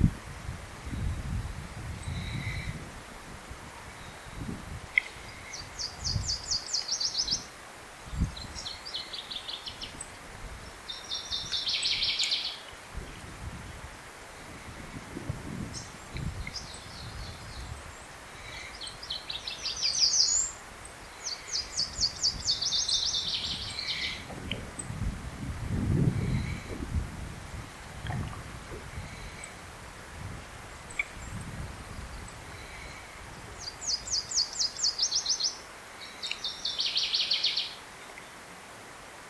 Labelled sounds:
Northern Waterthrush (Parkesia noveboracensis)
- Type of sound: song